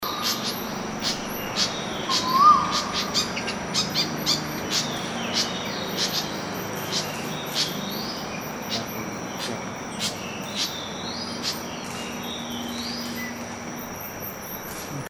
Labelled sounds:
Malaysian Pied Fantail (Rhipidura javanica)
- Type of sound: call
- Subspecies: longicauda
- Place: Pakarung Guest House, Muang Phetchaburi, Thailand
- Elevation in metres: 5
- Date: 2012-01-23